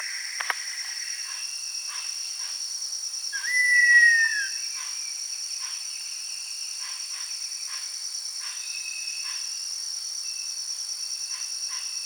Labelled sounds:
Cinnamon Attila (Attila cinnamomeus)
- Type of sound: call
- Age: adult
- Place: Pañacocha (near El Retiro), Shushufindi, Sucumbíos, Ecuador
- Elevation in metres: 220
- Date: 2023-06-28 06:30
- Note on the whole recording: Natural vocalizations from single individual at sunrise. Recorded from canoe in dense flooded forest